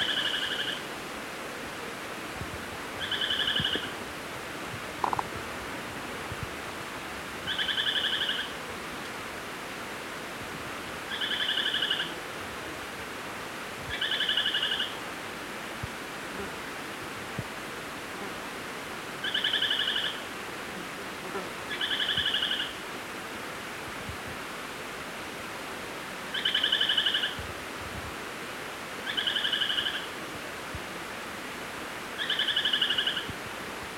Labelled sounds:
Spillmann's Tapaculo (Scytalopus spillmanni)
- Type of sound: scold